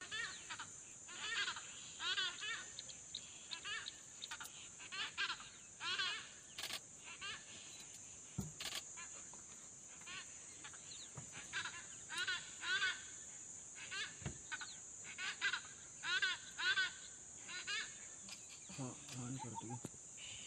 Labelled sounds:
White-bellied Bustard (Eupodotis senegalensis)
- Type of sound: song
- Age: adult
- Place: River circuit near Tarangire Safari lodge, Tanzania
- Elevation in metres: 1000
- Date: 2022-12-15 8:28
- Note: two birds calling together